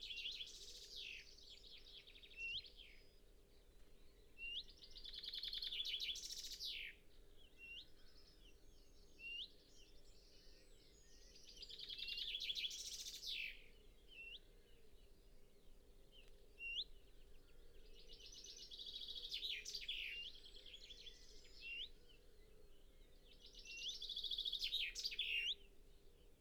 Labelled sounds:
Willow Warbler (Phylloscopus trochilus)